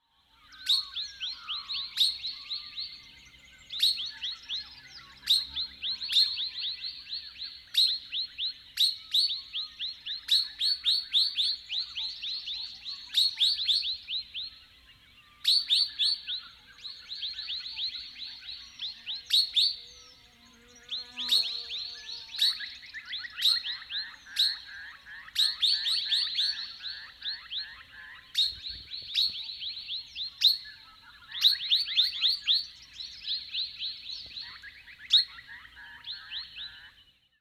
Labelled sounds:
Brown Treecreeper (Climacteris picumnus)
- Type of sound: call, song
- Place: Gluepot, South Australia, Australia
- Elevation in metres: 70
- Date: 2016-08-31 06:30